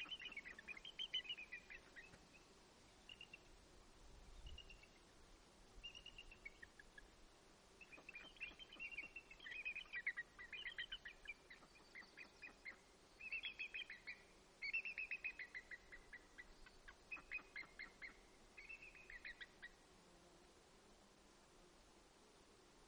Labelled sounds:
Bald Eagle (Haliaeetus leucocephalus)
- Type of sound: call